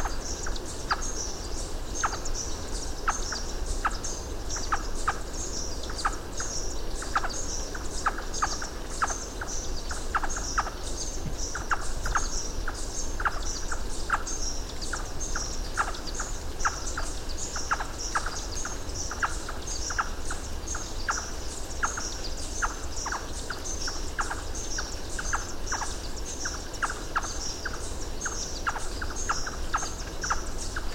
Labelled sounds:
Mountain Trogon (Trogon mexicanus)
- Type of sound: call